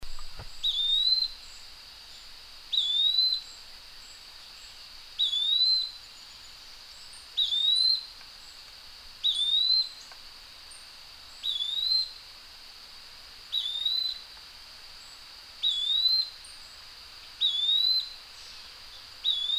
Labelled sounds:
Eastern Wood Pewee (Contopus virens)
- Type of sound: song
- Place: Elkins Park, PA, United States
- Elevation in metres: 60
- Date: 2014-08-10 06:30
- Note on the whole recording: adult, presumably an abbreviated song